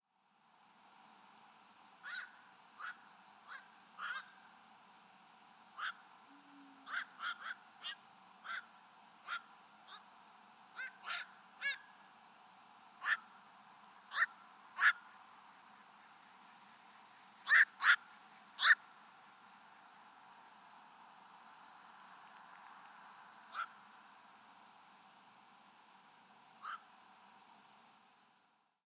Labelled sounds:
Black-crowned Night Heron (Nycticorax nycticorax)
- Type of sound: nocturnal flight call
- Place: Panazol, Haute-Vienne, Nouvelle-Aquitaine, France
- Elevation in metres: 300
- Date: 2021-09-12 00:15
- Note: probably a group of 5 birds